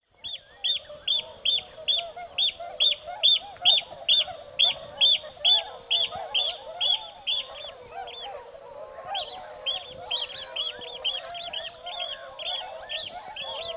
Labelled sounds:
Eurasian Oystercatcher (Haematopus ostralegus)
- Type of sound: display flight
- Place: Haeska, Matsalu National Park, Estonia
- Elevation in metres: 0
- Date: 2017-04-07 07:39